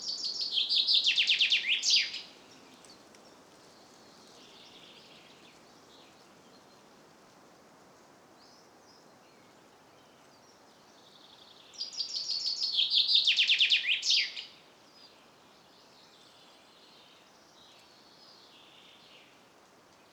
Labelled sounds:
Common Chaffinch (Fringilla coelebs)